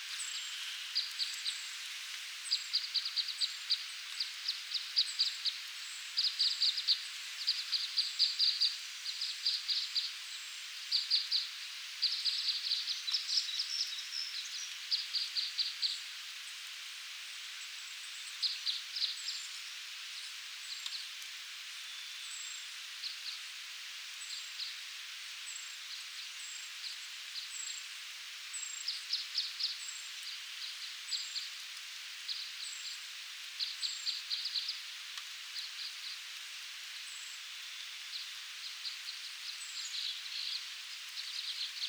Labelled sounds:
Red Crossbill (Loxia curvirostra)
- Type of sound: call